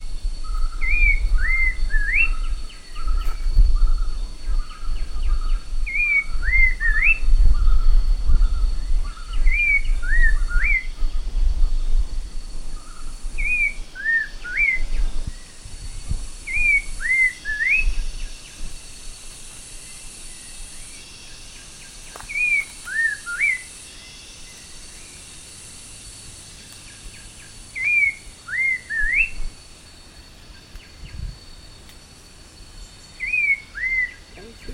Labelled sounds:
Abbott's Babbler (Malacocincla abbotti)
- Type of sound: song
- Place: Khao Yai National Park, Thailand
- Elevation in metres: 700
- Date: 2015-05-02 10:30